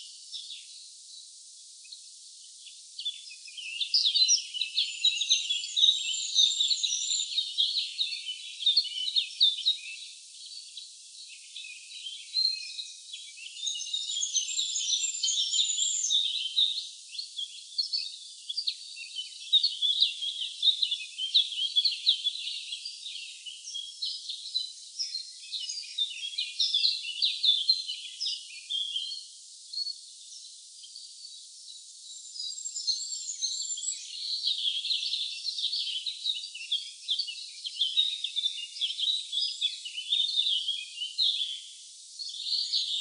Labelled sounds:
Goldcrest (Regulus regulus)
- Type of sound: song